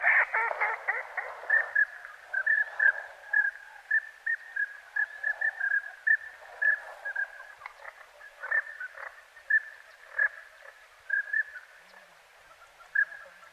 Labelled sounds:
Yellow-billed Pintail (Anas georgica)
- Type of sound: ID certainty 100%. (Archiv. tape 535 side A track 58 seq. A)